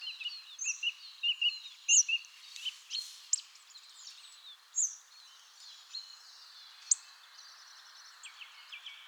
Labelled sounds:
Hawfinch (Coccothraustes coccothraustes)
- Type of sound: flight call
- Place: Forêt Domaniale des Trois Pignons (near Arbonne-la-Forêt), Seine-et-Marne, Île-de-France, France
- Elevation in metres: 70
- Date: 2020-02-22 07:30